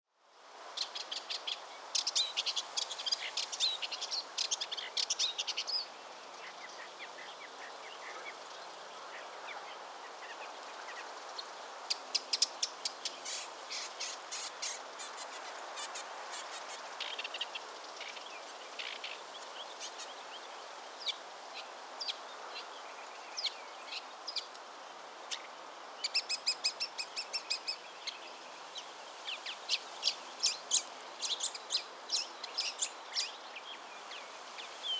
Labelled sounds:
Woodchat Shrike (Lanius senator)
- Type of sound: song
- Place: Castelnau-d'Aude, Aude, Occitanie, France
- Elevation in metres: 50
- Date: 2022-05-24 10:30